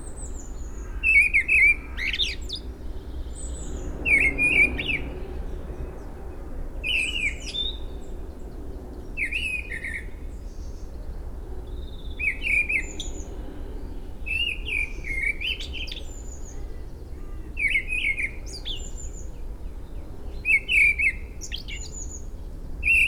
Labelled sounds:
Mistle Thrush (Turdus viscivorus)
- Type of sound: song